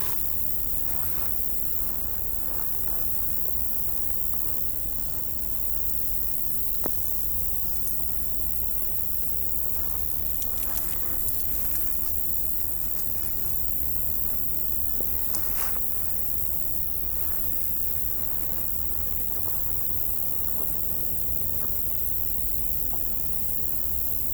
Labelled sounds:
Roesel’s Bush-cricket (Roeseliana roeselii)
- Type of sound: calling song